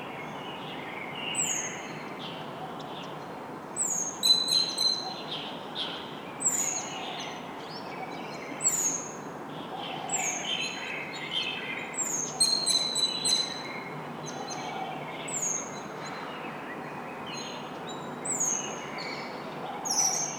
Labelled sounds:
Chinese Blackbird (Turdus mandarinus)